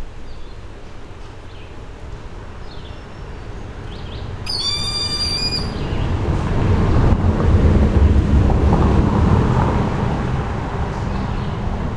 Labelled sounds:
Broad-winged Hawk (Buteo platypterus)